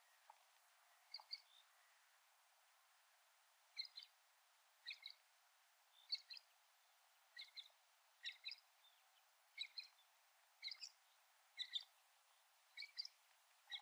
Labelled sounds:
Great Grey Shrike (Lanius excubitor)
- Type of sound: song
- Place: Oder-Spree (near Spreenhagen), Brandenburg, Germany
- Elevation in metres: 40
- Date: 2020-03-29 08:08